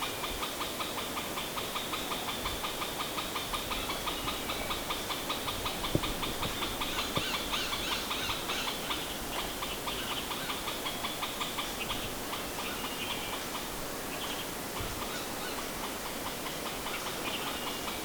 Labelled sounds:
Shelley's Greenbul (Arizelocichla masukuensis)
- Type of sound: call